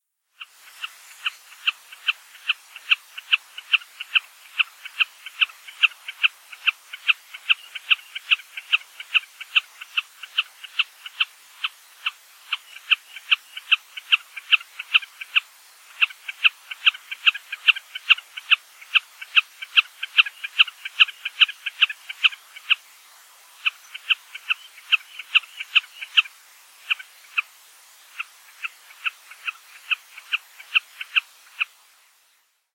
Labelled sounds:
Common Snipe (Gallinago gallinago)
- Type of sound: song
- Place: Oppdal, Sør-Trøndelag, Norway
- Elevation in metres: 1100
- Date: 2014-06-24 04:00
- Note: Singing from ground